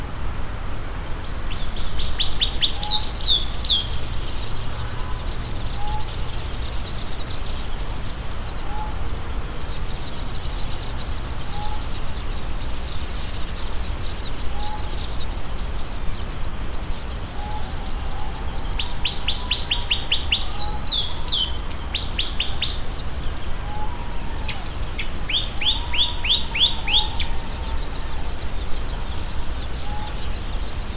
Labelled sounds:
Red-faced Cisticola (Cisticola erythrops)
- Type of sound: song
- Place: Kitwe Tailings Dam, Kitwe, Copperbelt, Zambia
- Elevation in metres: 1200
- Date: 2013-10-30 17:00
- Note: very common song at this site, but never seen